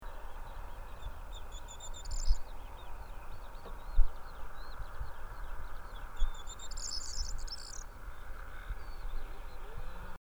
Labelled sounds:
Corn Bunting (Emberiza calandra)
- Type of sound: song
- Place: Great Britain (near Holbeach Saint Marks), Lincolnshire, England, United Kingdom
- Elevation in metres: 0
- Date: 2020-03-16 09:00